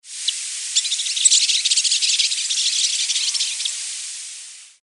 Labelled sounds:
Black-crested Finch (Lophospingus pusillus)
- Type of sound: song
- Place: San Jose de Las Salinas, Tulumba, Cordoba, Argentina
- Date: 2007-03-06